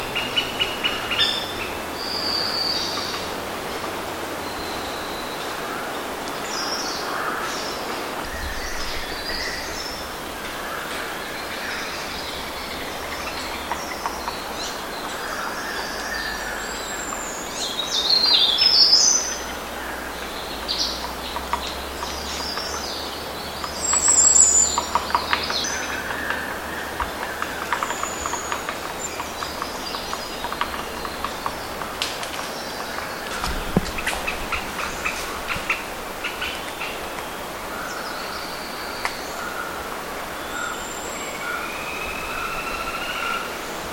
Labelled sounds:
Orange-backed Woodpecker (Reinwardtipicus validus)
- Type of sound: song
- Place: Mount Kinabalu, Bukit Ular trail, Sabah, Borneo, Malaysia
- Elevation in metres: 1900
- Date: 2013-08-16 09:00